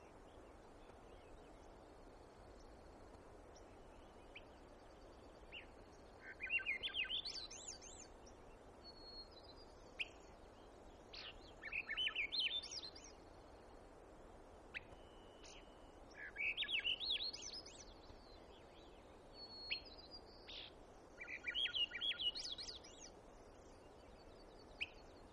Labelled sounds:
Swainson's Thrush (Catharus ustulatus)
- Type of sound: song
- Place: Walker Lake Swan Island, Alaska, United States
- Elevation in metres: 218
- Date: 2014-06-18